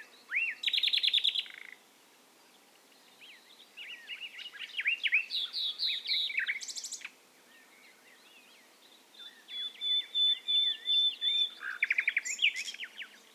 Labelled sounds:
Common Nightingale (Luscinia megarhynchos)
- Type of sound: song